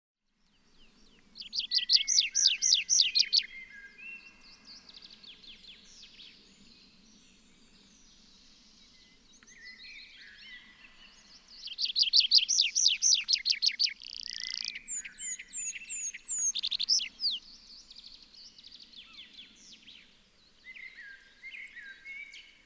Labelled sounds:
Tree Pipit (Anthus trivialis)
- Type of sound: song
- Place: Hoge Venen, Liége, Belgium
- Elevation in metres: 500
- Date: 2021-04-20 09:00